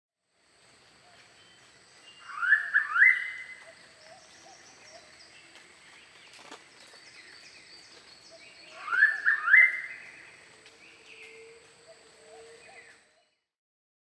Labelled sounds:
Noisy Pitta (Pitta versicolor)
- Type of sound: song
- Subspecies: intermedia
- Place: Julatten, Mareeba Shire, Queensland, Australia
- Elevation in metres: 440
- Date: 2020-01-14 08:00